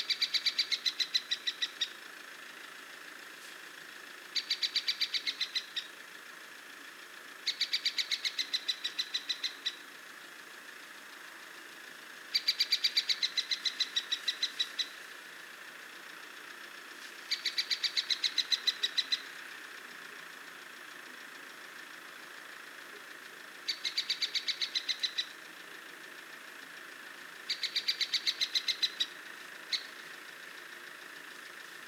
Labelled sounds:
Middle Spotted Woodpecker (Dendrocoptes medius)